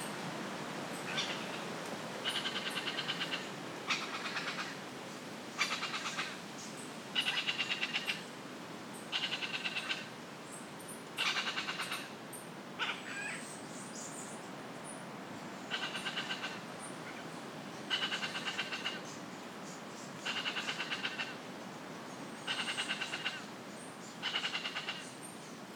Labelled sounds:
Red-necked Amazon (Amazona arausiaca)
- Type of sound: begging call